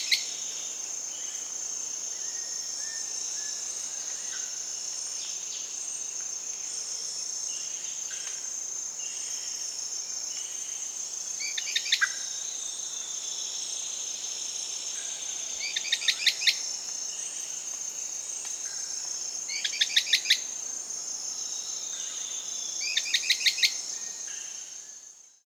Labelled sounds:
Cinnamon-crested Spadebill (Platyrinchus saturatus)
- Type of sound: song